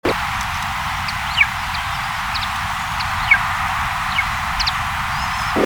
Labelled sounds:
Golden Eagle (Aquila chrysaetos)
- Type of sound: begging call
- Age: juvenile
- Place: Tigharry, Na h-Eileanan an Iar, Scotland, United Kingdom
- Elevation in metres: 20
- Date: 2021-09-21 07:51
- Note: Single fledged juvenile calling, parents nearby hunting rabbits